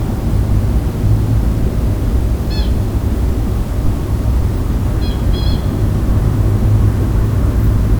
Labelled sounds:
Eurasian Coot (Fulica atra)
- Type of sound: flight call, nocturnal call
- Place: Tarnos, Landes, Nouvelle-Aquitaine, France
- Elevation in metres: 40
- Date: 2018-09-01 02:00
- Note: Permanent night recording. Peri-urban context to 5km from the Atlantic coastal, close to the Pyrenees mountains (good place for migration). filter : Amplify